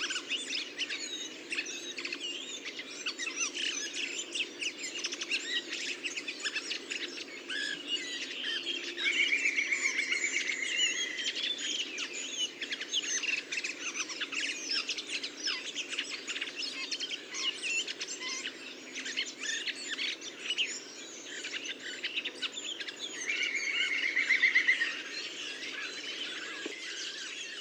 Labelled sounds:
Redwing (Turdus iliacus)
- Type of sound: song